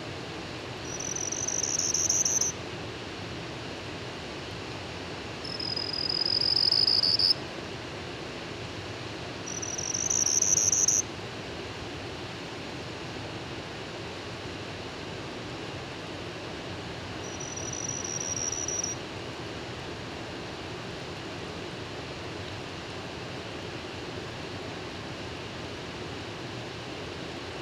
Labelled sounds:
Plumbeous Water Redstart (Phoenicurus fuliginosus)
- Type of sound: song